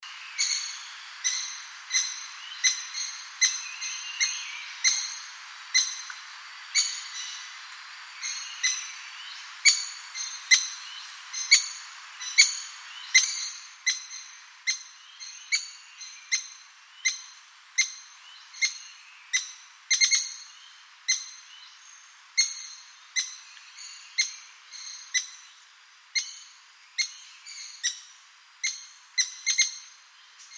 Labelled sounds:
Maroon Woodpecker (Blythipicus rubiginosus)
- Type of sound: call
- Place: Kaeng Krachan National Park, Ban Krang, KM 15-18, Phetchaburi, Thailand
- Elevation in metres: 320
- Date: 2015-02-02 16:00